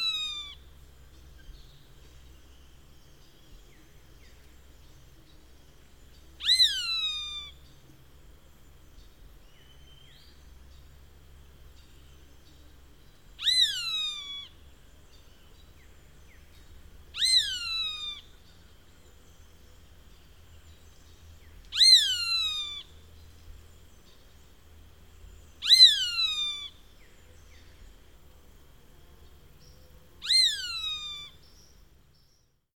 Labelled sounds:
Roadside Hawk (Rupornis magnirostris)
- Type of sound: call